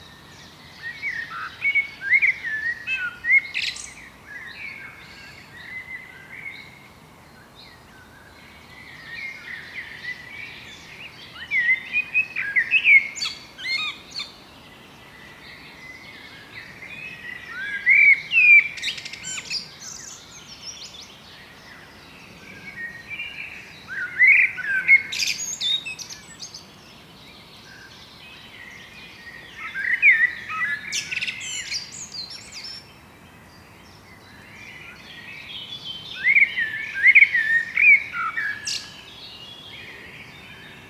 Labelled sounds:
Common Blackbird (Turdus merula)
- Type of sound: song